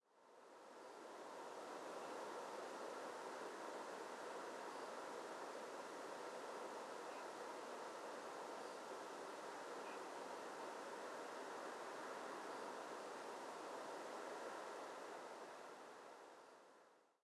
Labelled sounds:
Gadwall (Mareca strepera)
- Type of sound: nocturnal flight call
- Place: Landsort, Nynäshamn Municipality, Stockholms län, Sweden
- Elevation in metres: 10
- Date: 2023-04-12 02:30